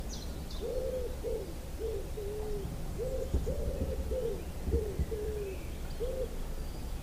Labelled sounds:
Common Wood Pigeon (Columba palumbus)
- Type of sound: call
- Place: Poelhuis Boerderijcamping (near Winterswijk Meddo), Winterswijk, Gelderland, Netherlands
- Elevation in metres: 30
- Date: 2022-05-02 20:23